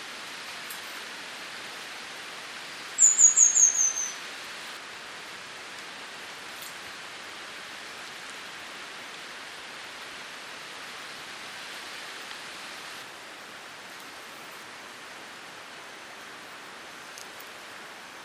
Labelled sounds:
Pin-tailed Manakin (Ilicura militaris)
- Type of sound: song